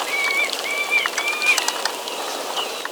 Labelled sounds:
Gyrfalcon (Falco rusticolus)
- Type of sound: alarm call, call, flight call
- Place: Northeastern Region, Iceland
- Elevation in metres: 280
- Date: 2018-07-28 22:00